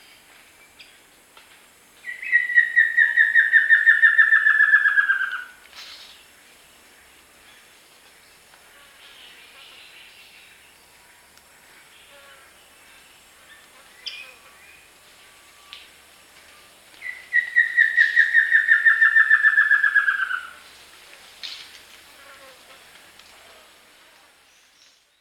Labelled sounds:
Scarlet-rumped Trogon (Harpactes duvaucelii)
- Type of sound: song